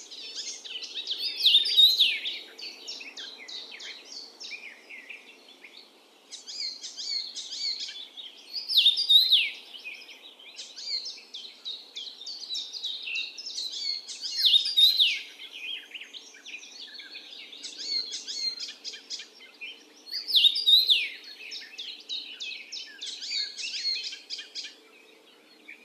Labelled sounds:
Common Rosefinch (Carpodacus erythrinus)
- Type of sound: song